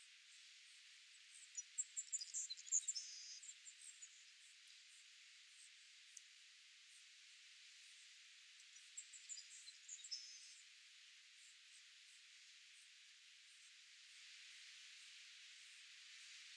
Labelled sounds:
Savannah Sparrow (Passerculus sandwichensis)